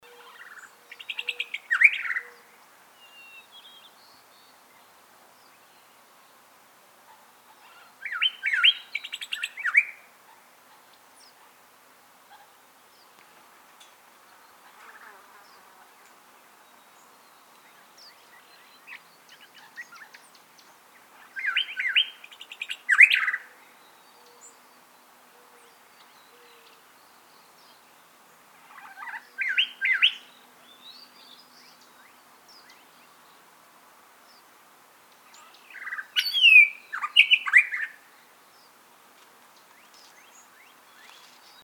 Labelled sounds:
Curve-billed Thrasher (Toxostoma curvirostre)
- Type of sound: song
- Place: Madera Reserve, Green Valley, Pima County, Arizona, United States
- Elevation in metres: 900
- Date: 2018-03-20 09:29